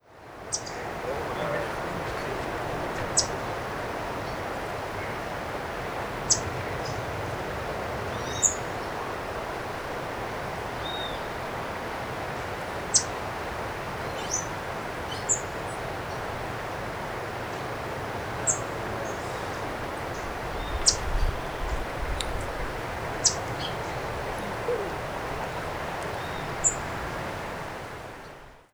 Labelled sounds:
American Yellow Warbler (Setophaga aestiva)
- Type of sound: call
- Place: Weg naar Zee, Paramaribo, Suriname
- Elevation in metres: 0
- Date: 2023-02-19 14:00